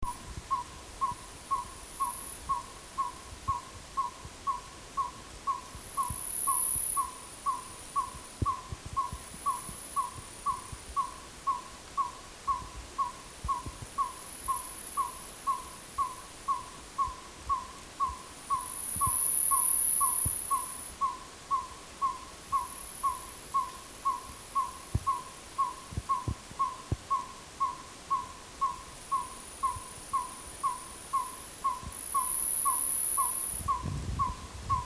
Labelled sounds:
Karthala Scops Owl (Otus pauliani)
- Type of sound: call
- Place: above Mvouni, Grand Comoro, Comoros
- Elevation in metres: 1300
- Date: 2012-08-04 20:30